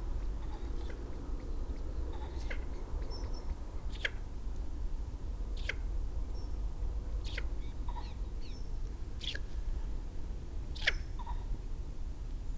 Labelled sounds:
Common Pheasant (Phasianus colchicus)
- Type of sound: call